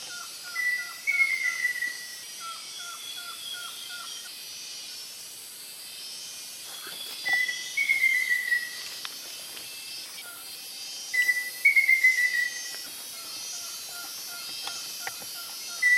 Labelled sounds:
Black-faced Antthrush (Formicarius analis)
- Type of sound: song
- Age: adult
- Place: Cidelândia, Reserva da Suzano, Maranhão: BR, Brazil
- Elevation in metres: 320
- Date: 2022-12-03 15:34
- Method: in the hand